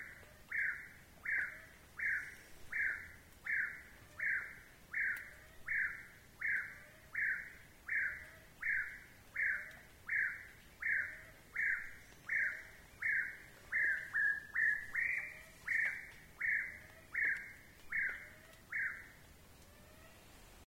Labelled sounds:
Tawny-breasted Tinamou (Nothocercus julius)
- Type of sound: song